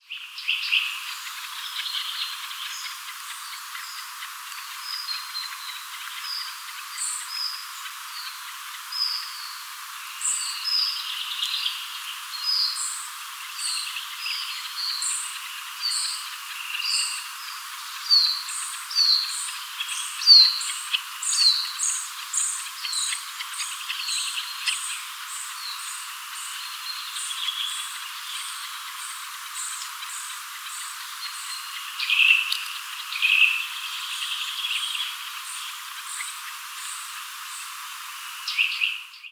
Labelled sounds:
Middle Spotted Woodpecker (Dendrocoptes medius)
- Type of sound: call, subsong
- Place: Riesewohld, Dithmarschen, Schleswig-Holstein, Germany
- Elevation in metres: 40
- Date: 2012-03-28
- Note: In mixed dedicuous forest; bird was teased by a recorded song and answered by a faint 'inveighing'